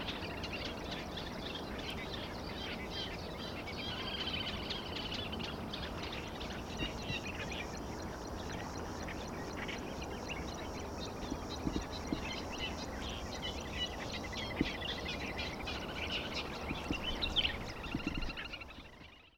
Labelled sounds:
Eurasian Reed Warbler (Acrocephalus scirpaceus)
- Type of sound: song